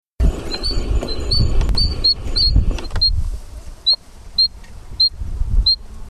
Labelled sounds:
Dwarf Tinamou (Taoniscus nanus)
- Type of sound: song
- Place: Cristalina, Ribeirão Embira, GO, Brazil
- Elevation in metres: 770
- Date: 2008-09-07 8:30
- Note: Fragment of cerrado, herd of cattle in area